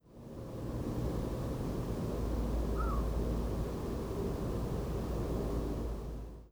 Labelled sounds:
Eurasian Bittern (Botaurus stellaris)
- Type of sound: nocturnal flight call
- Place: Feuguerolles-Bully (Feuguerolles bourg), Calvados, Normandie, France
- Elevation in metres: 60
- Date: 2023-04-20 02:44